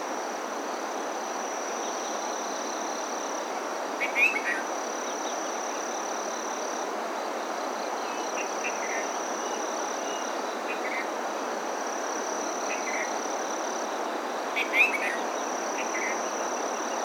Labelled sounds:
Red-vented Bulbul (Pycnonotus cafer)
- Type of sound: song